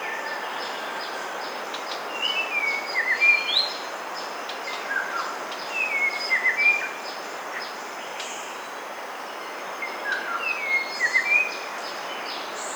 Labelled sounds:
White-vented Shama (Copsychus niger)
- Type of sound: song
- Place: Puerto Princesa City (near Puerto Princesa), Palawan, MIMAROPA, Philippines
- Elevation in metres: 50
- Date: 1985-04-03 06:20